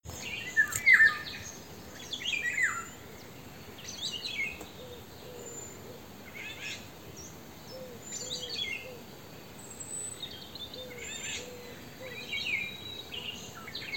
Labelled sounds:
Eurasian Golden Oriole (Oriolus oriolus)
- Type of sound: call, song
- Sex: female, male
- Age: adult, juvenile
- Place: Cuenca Alta del Manzanares (near Soto del Real), Madrid, Comunidad de Madrid, Spain
- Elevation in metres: 900
- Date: 2020-05-02 10:39
- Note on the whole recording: Tres ejemplares revoloteando Grabado en bosque claro de Quejigos, Robles y sotobosque de buena densidad. Escaramujos, Majuelos... Grabación amplificada